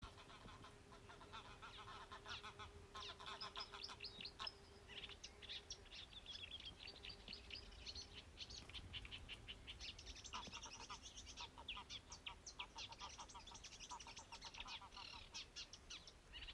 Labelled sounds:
Marsh Warbler (Acrocephalus palustris)
- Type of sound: song
- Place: Strängnäs Municipality, Södermanlands län, Sweden
- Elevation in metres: 10
- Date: 2019-07-13 7:44